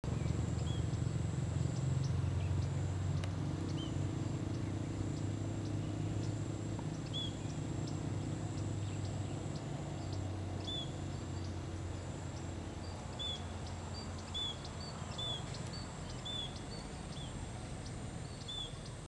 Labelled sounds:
Javan Munia (Lonchura leucogastroides)
- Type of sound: call
- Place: Bulusan, Tembalang, Kota Semarang, Jawa Tengah, Indonesia
- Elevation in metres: 190
- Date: 2006-06-27 08:30